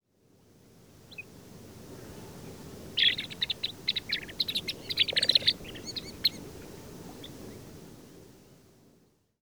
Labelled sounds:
Broad-billed Sandpiper (Calidris falcinellus)
- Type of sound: call, flight call, wing beats
- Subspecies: sibirica
- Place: Jiuduansha Wetland National Nature Reserve, Shanghai, China
- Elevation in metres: 0
- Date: 2023-09-07 17:59